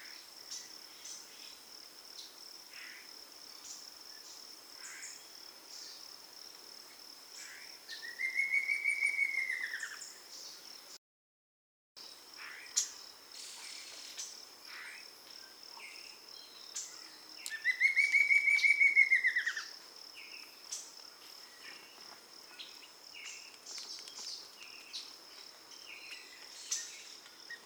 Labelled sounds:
Spot-breasted Antvireo (Dysithamnus stictothorax)